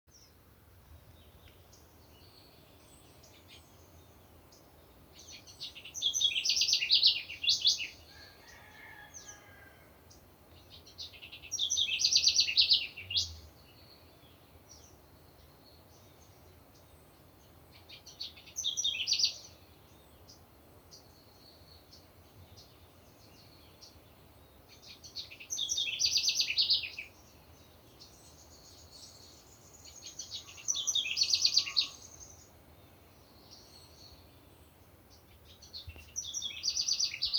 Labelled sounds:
House Wren (Troglodytes aedon)
- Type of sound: song
- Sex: male
- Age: adult
- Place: Finca El Placer, El Rosario, Caldas, Colombia
- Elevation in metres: 1300
- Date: 2023-01-02 06:00